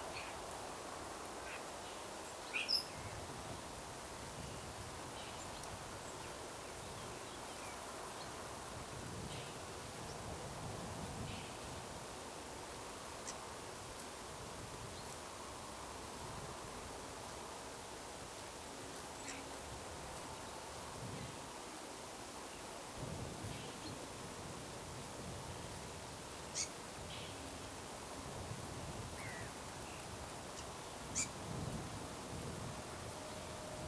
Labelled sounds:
Common Starling (Sturnus vulgaris)